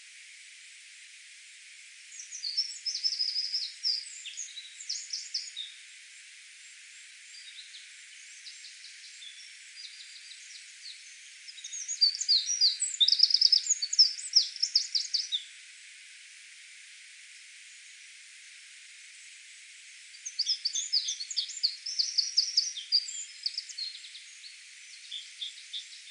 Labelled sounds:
Eurasian Wren (Troglodytes troglodytes)
- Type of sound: song